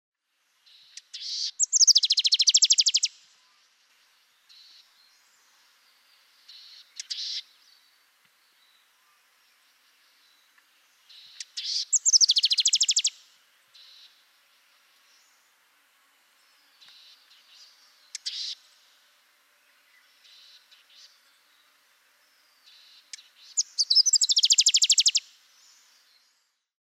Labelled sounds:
Variable Sunbird (Cinnyris venustus)
- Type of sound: call, song
- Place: Harenna Forest, Ethiopia
- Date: 2015-12-12 10:00